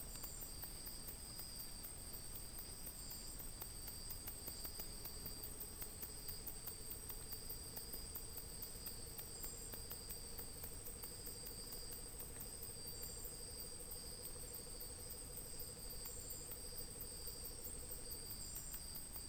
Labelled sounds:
Marbled Frogmouth (Podargus ocellatus)
- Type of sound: call